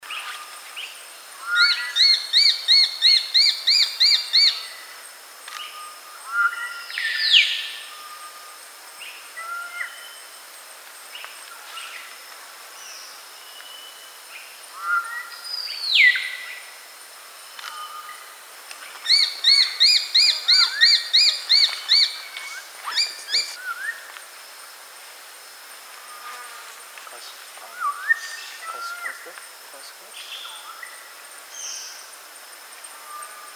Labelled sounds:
Variable Goshawk (Accipiter hiogaster)
- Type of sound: song
- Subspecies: rubianae
- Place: near Hambere, Kolombangara, New Georgia Group, Western Province, Solomon Islands
- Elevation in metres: 20
- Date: 2015-09-09 08:22